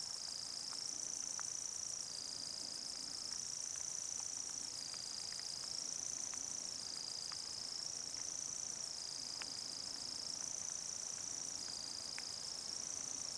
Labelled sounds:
Common Grasshopper Warbler (Locustella naevia)
- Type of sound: song